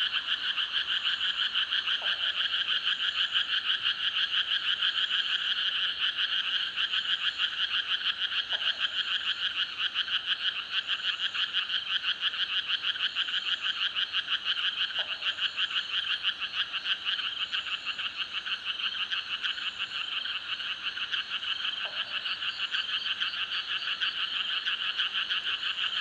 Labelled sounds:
Broad-palmed Frog (Litoria latopalmata)
- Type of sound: advertisement call